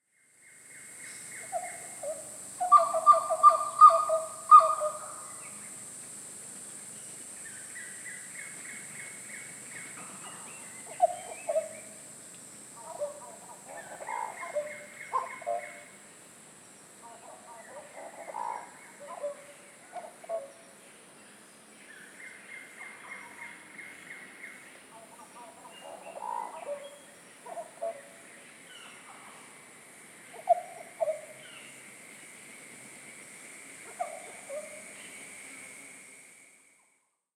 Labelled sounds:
Black Butcherbird (Melloria quoyi)
- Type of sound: song
- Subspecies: rufescens
- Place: Cow Bay, Douglas Shire, Queensland, Australia
- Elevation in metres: 50
- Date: 2017-01-17 09:00